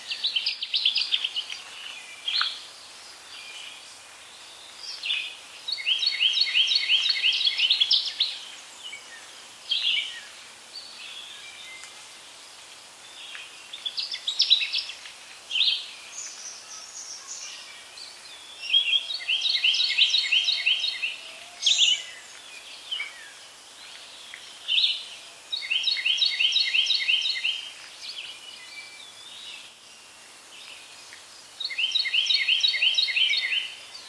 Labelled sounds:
Connecticut Warbler (Oporornis agilis)
- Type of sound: song
- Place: Blendon Woods Metro Park--Brookside Trail near Hickory Ridge Trail, Columbus, Franklin County, Ohio, United States
- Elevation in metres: 280
- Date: 2014-05-27 10:00